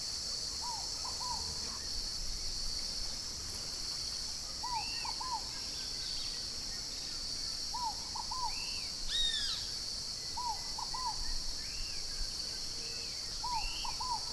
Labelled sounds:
Scaled Dove (Columbina squammata)
- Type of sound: song
- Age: adult, juvenile
- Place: Estreito, Maranhão Fazenda Monte pio, Brazil
- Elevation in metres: 240
- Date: 2023-07-09 6:09
- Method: in the hand